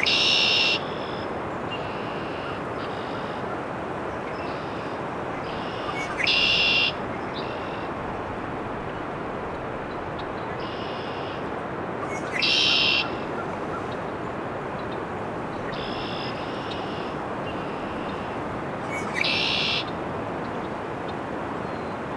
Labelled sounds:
Red-winged Blackbird (Agelaius phoeniceus)